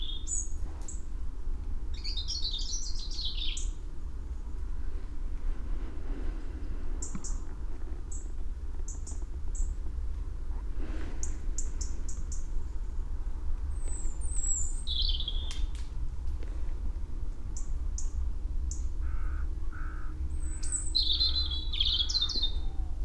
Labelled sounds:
European Robin (Erithacus rubecula)
- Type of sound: song
- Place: Ryedale District (near West Lutton), North Yorkshire, England, United Kingdom
- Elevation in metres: 100
- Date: 2008-02-08 07:00